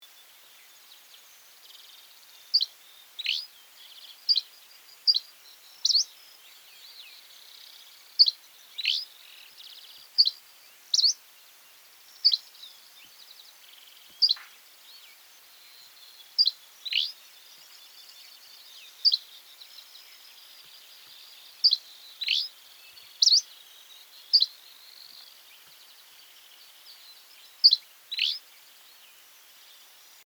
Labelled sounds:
American Dusky Flycatcher (Empidonax oberholseri)
- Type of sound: song
- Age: adult
- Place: White Pine County, Nevada, United States
- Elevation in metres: 2400
- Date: 2020-06-24 05:00
- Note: About 5m away in mixed mountain mahogany- Pinyon-juniper forest